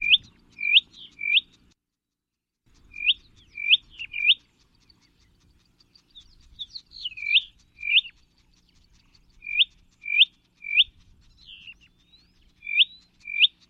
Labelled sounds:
Barred Wren-Warbler (Calamonastes fasciolatus)
- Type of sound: song
- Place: Makhado, Far North, Limpopo, South Africa
- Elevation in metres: 1100
- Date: 2011-04-02 16:30